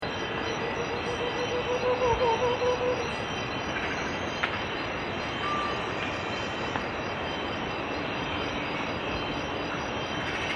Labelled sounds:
Scaled Antpitta (Grallaria guatimalensis)
- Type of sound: song
- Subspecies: sororia
- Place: Serranías Beu & Chepete, Pilón Lajas Biosphere R., La Paz, Bolivia
- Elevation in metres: 750
- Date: 1998-09-24 9:01
- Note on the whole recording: Certainty: 80%. Not seen. At 800 m